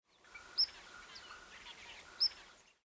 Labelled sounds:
Giant Hummingbird (Patagona gigas)
- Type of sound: chip
- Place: Estero del Arrayan-C, Chile
- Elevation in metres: 1850
- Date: 2007-10-21 10:30
- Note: Dense stands of their favorite Agave nearby for nesting. Chip was repeated once to extend recording